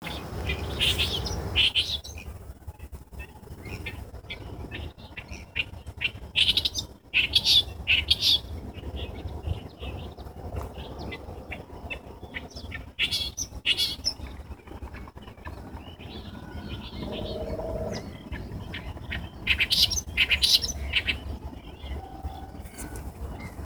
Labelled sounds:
Clamorous Reed Warbler (Acrocephalus stentoreus)
- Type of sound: song
- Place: Basai Wetlands, Haryana, India
- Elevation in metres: 220
- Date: 2016-04-15 06:40
- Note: Clamorous reed warblers were very vocal this morning. There were at least 5 individulas that were perced on top of the reeds and calling/singing loudly